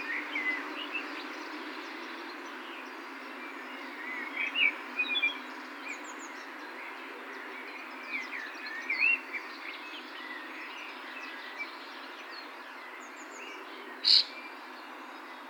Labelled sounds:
Common Blackbird (Turdus merula)